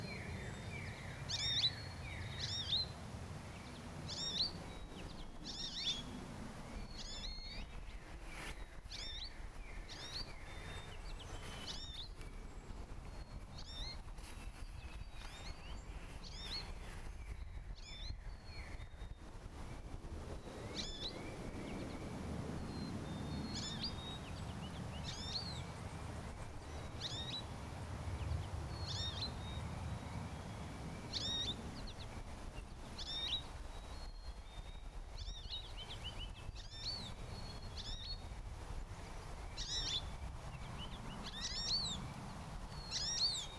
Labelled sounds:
American Goldfinch (Spinus tristis)
- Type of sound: call
- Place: Heenan-Menfi Memorial Airport (near Norfolk), Norfolk County, Massachusetts, United States
- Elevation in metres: 40
- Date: 2020-03-22 09:00